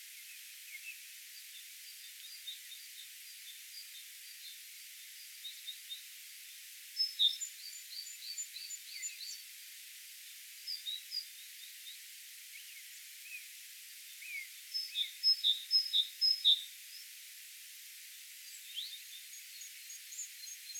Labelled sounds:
Great Tit (Parus major)
- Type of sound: song